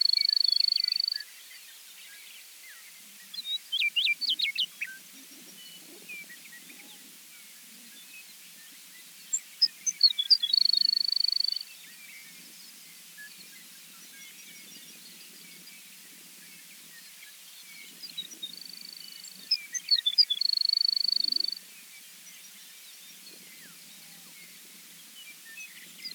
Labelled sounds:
Baird's Sparrow (Centronyx bairdii)
- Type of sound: song